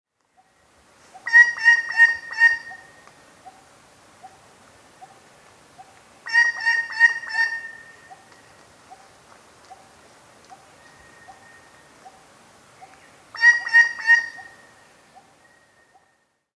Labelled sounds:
White-bellied Treepie (Dendrocitta leucogastra)
- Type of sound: call
- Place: Top Slip, Indira Gandhi National Park, Coimbatore, Tamil Nadu, India
- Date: 2002-11-26